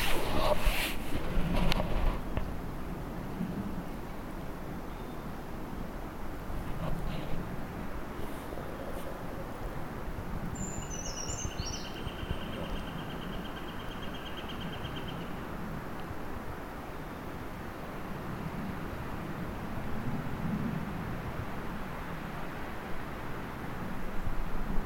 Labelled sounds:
Brown Creeper (Certhia americana)
- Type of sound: song